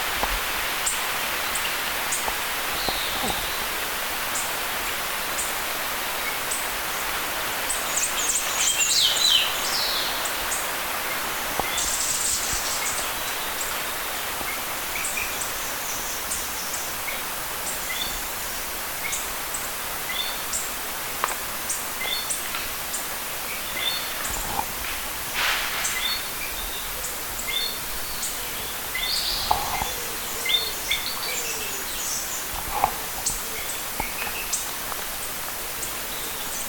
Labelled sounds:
Lesser Antillean Bullfinch (Loxigilla noctis)
- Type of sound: call, song
- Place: Quilesse Forest Reserve, west of Micoud, St. Lucia, St Lucia
- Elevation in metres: 270
- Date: 1994-04-25